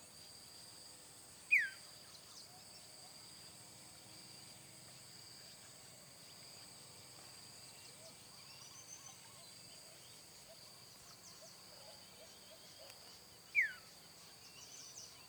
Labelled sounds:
Common Iora (Aegithina tiphia)
- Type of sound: song
- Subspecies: philipi
- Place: Tambon Phan Don, Kumphawapi District, Udon Thani, Thailand
- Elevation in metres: 170
- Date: 2017-07-21 09:43